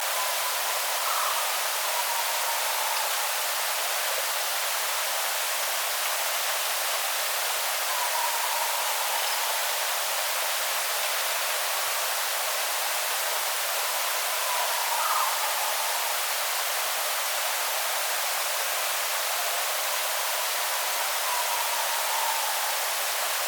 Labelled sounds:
Latham's Francolin (Peliperdix lathami)
- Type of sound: call, song
- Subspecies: lathami
- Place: Bouna, Savanes, Ivory Coast
- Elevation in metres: 200
- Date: 2018-01-24 06:00
- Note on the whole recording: recording made half an hour before sunrise in savannah habitat at the edge of gallery forest on the banks of the Comoe river in Comoe NP